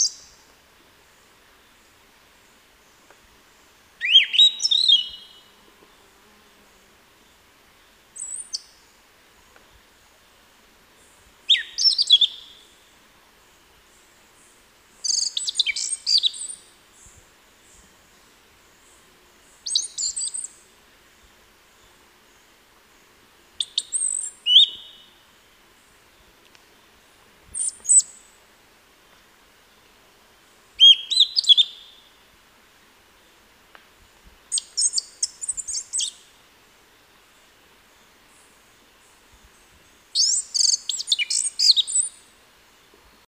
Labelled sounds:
Pale-eyed Thrush (Turdus leucops)
- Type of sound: song